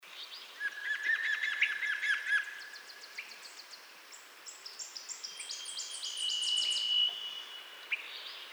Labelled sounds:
Canada Jay (Perisoreus canadensis)
- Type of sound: call
- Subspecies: albescens
- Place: Beaver Lake Recreation Site, Liard Highway Km 10, British Columbia, Canada
- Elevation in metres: 550
- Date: 2014-06-15 04:47